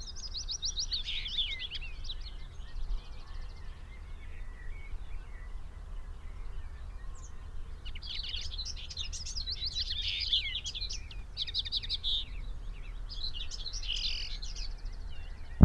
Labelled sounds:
Willow Warbler (Phylloscopus trochilus)
- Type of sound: song